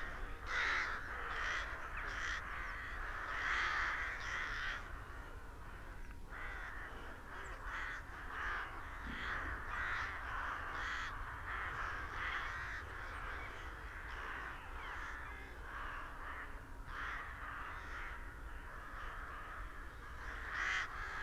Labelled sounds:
Rook (Corvus frugilegus)